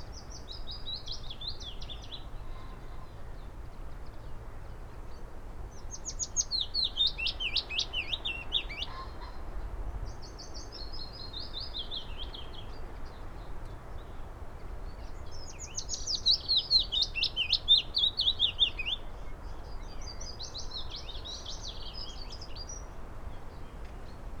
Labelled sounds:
Willow Warbler (Phylloscopus trochilus)
- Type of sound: song